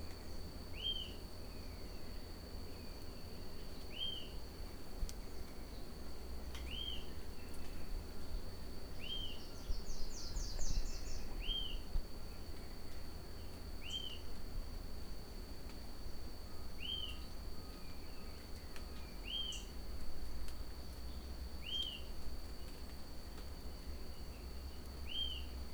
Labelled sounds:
Smoke-colored Pewee (Contopus fumigatus)
- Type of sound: song